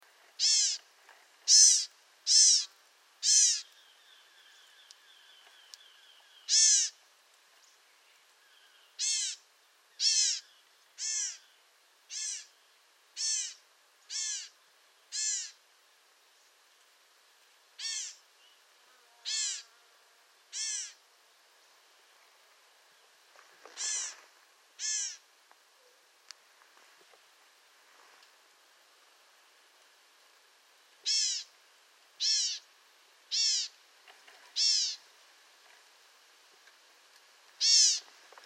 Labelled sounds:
Black-capped Gnatcatcher (Polioptila nigriceps)
- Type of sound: call
- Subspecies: restricta
- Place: Guadalupe Canyon, Peloncillo Mountains, Cochise County, Arizona, United States
- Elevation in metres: 1200
- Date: 2020-09-13 09:05
- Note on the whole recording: bill seemed long, wings somewhat brownish; RPB; foraging in an oak tree while calling after being in a juniper and mesquite scrub